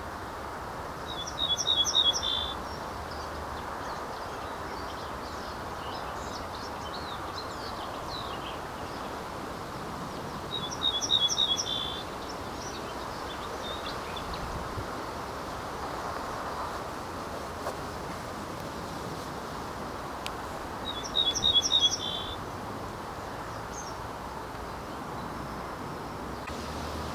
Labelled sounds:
Ortolan Bunting (Emberiza hortulana)
- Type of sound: song